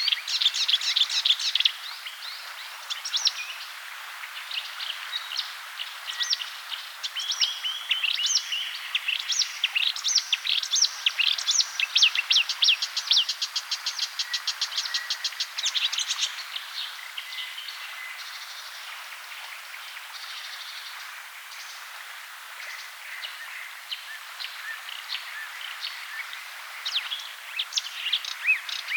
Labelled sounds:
Marsh Warbler (Acrocephalus palustris)
- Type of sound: song